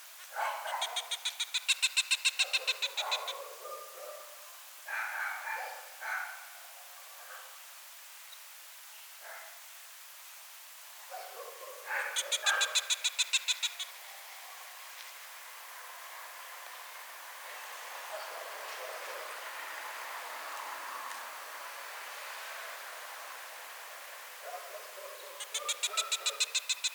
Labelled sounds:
Cooper's Hawk (Accipiter cooperii)